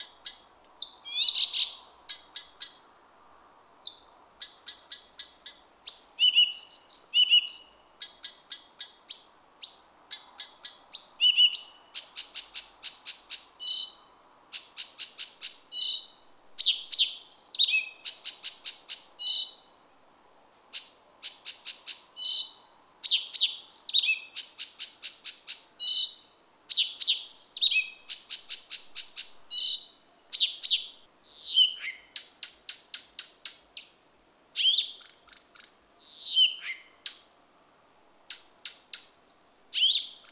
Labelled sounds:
Blyth's Reed Warbler (Acrocephalus dumetorum)